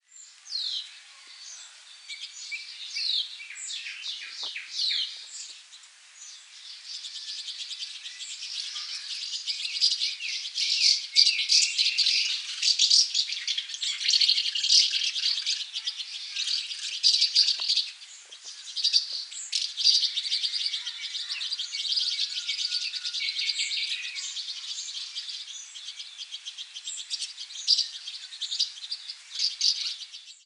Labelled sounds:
Common House Martin (Delichon urbicum)
- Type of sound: call
- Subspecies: meridionale
- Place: Chimgon, Bustonlik tumani, Toshkent Viloyati, Uzbekistan
- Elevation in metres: 1400
- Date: 2015-05-20 10:30